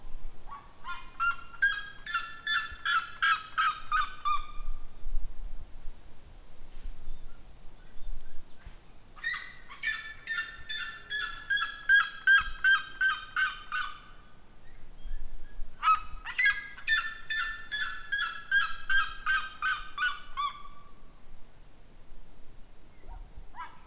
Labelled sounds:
Red-legged Seriema (Cariama cristata)
- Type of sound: song
- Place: Departamento de San Pedro, Paraguay
- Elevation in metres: 220
- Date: 2014-12-16 12:30